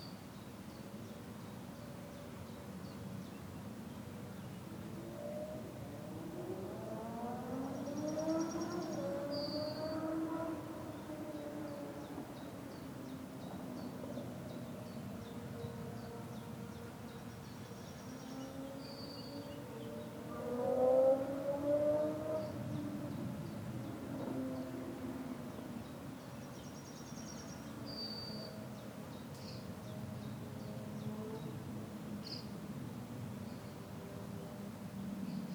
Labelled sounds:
Yellowhammer (Emberiza citrinella)